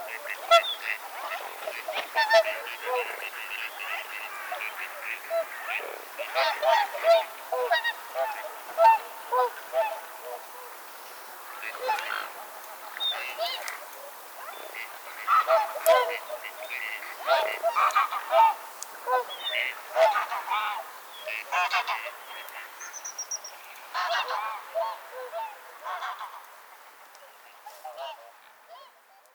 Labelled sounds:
Whooper Swan (Cygnus cygnus)